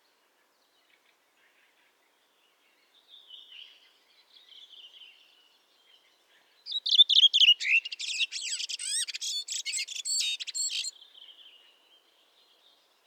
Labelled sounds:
Redwing (Turdus iliacus)